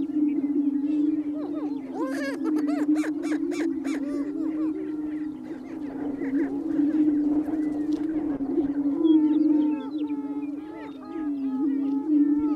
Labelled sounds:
Greater Prairie Chicken (Tympanuchus cupido)